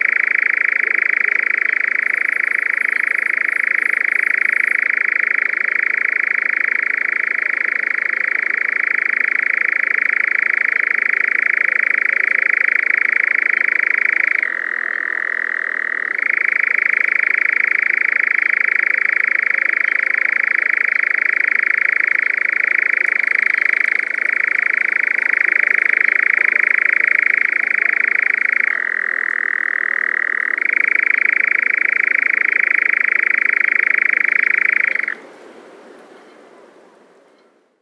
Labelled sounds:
European Nightjar (Caprimulgus europaeus)
- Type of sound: song